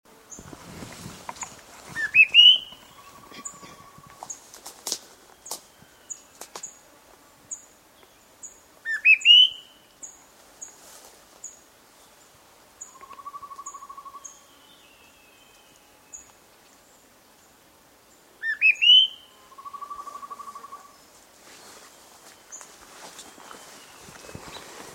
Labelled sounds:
Slender-billed Scimitar Babbler (Pomatorhinus superciliaris)
- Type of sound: song
- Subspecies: intextus
- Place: Mount Victoria, Myanmar
- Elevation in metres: 2800
- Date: 2013-11-17 10:00
- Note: Streak-breasted Scimitar babbler was also seen together with slender-billed